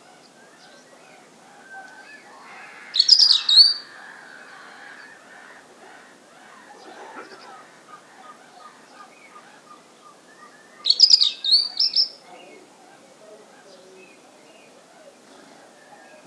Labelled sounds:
Dunnock (Prunella modularis)